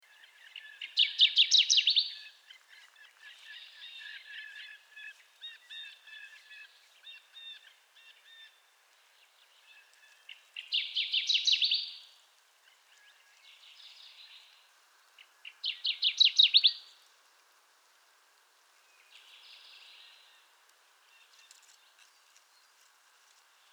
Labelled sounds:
Kirtland's Warbler (Setophaga kirtlandii)
- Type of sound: song
- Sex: male
- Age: adult
- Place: Curtis & Kobbs Rd, Michigan, United States
- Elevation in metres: 240
- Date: 2023-05-17 07:40
- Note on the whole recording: not seen; interval shortened at 0:15, 1:00, 1:46, 2:32 from 0838 hours, another bird in the background, 4:18 from 0904 hours, now seen, from 4 m up on top of a leafing out oak tree, much better quality after 4:26